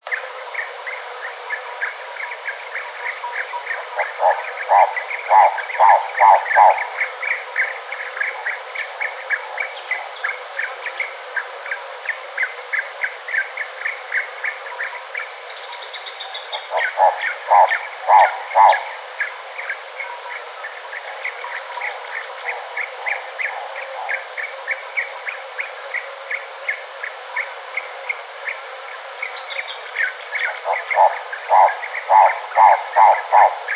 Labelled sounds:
Hartlaub's Turaco (Tauraco hartlaubi)
- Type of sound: call
- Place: Nyeri, Kenya
- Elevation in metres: 1800
- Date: 2016-01-05 14:00
- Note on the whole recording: This recording was obtained at the Dedan Kimathi University of Technology conservancy using an automatic recorder programmed to obtain one minute recordings at five minute intervals. The recordings are part of a longer term monitoring project. The recording was filtered using a high pass filter with a cutoff of 500Hz